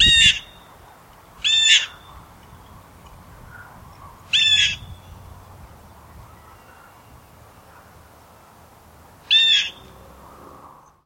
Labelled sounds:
Blue Jay (Cyanocitta cristata)
- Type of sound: call